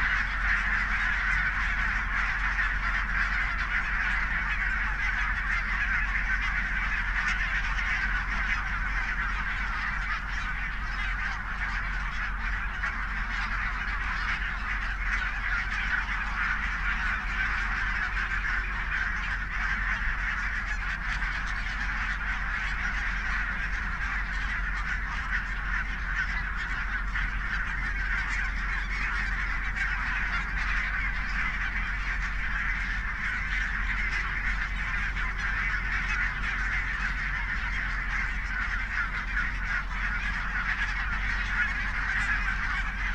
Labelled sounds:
Barnacle Goose (Branta leucopsis)